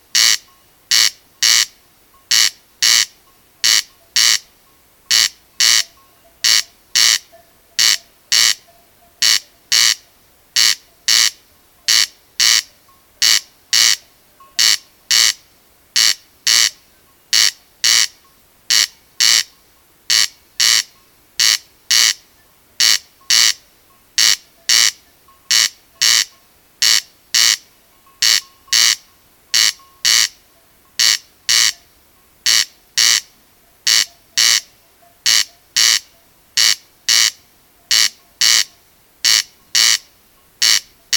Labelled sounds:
Corn Crake (Crex crex)
- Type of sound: song